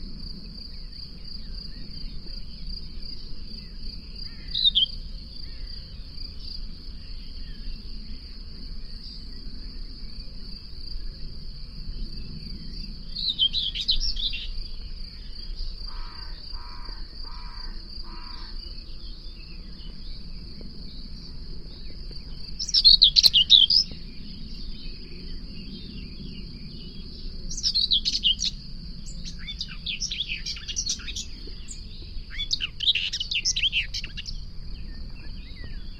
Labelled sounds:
Common Whitethroat (Curruca communis)
- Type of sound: song